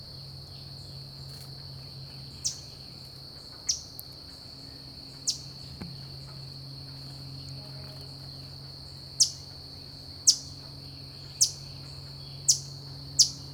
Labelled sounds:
Swainson's Warbler (Limnothlypis swainsonii)
- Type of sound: call, song, chip
- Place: 4 (near Shongaloo), Webster Parish, Louisiana. Leton quad, United States
- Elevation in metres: 50
- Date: 2013-07-03 07:56